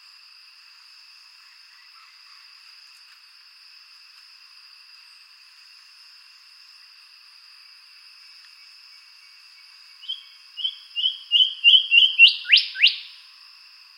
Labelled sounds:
Vogelkop Whistler (Pachycephala meyeri)
- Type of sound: song